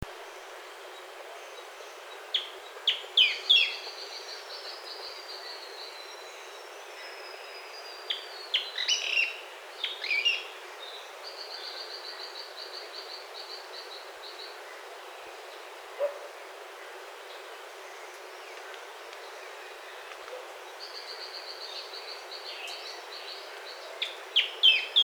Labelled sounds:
Serra do Mar Tyrant-Manakin (Neopelma chrysolophum)
- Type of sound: call, song
- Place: Brazil São Luiz do Paraitinga, São Paulo, Brazil
- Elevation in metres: 1000
- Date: 2011-11-02 10:30